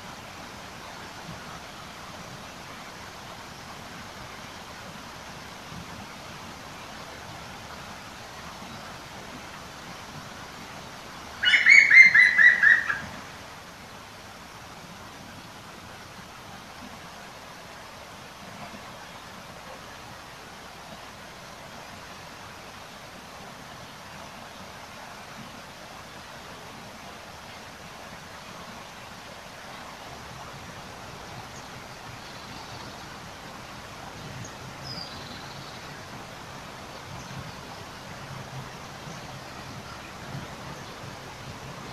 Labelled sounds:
European Green Woodpecker (Picus viridis)
- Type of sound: call